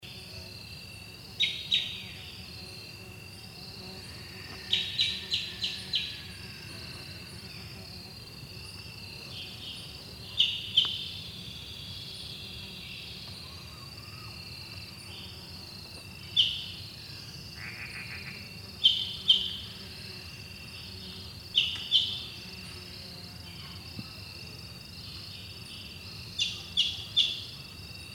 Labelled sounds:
Yellow-legged Thrush (Turdus flavipes)
- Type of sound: call
- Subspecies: venezuelensis
- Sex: male
- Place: Magdalena: San Lorenzo ridge, Sierra Nevada de Santa Marta, Colombia
- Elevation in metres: 1850
- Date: 2007-02-04 17:45
- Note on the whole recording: Humid forest. Krabbe (2008) cut 6. Tape reference: A 279-296